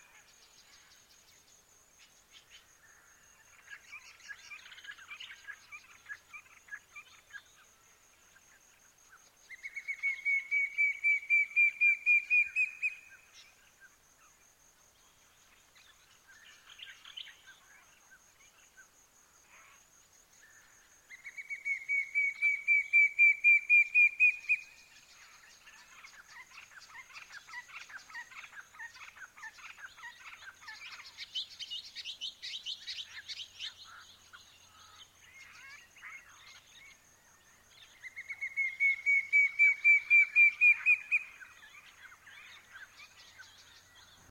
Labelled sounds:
Pallid Cuckoo (Cacomantis pallidus)
- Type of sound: call